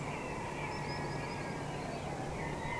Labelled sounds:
Common Sandpiper (Actitis hypoleucos)
- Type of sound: nocturnal flight call
- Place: Moeskroen, Henegouwen, Waals Gewest, Belgium
- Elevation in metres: 30
- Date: 2020-04-18 02:55